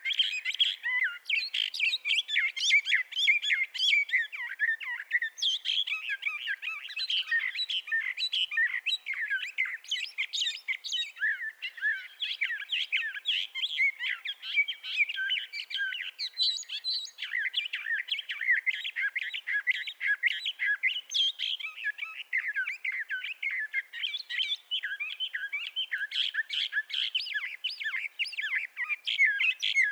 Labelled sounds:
Bendire's Thrasher (Toxostoma bendirei)
- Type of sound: song